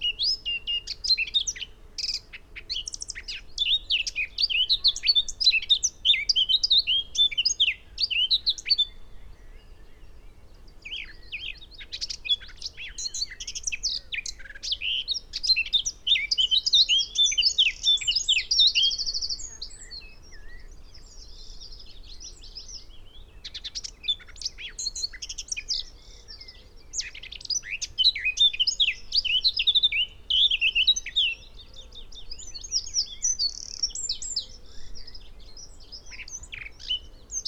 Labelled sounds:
Eurasian Blackcap (Sylvia atricapilla)
- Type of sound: song